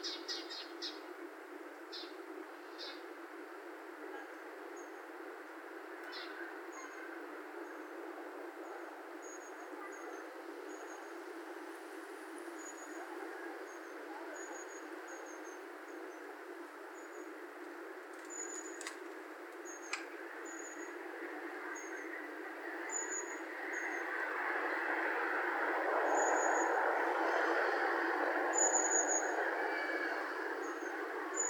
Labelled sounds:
Long-tailed Tit (Aegithalos caudatus)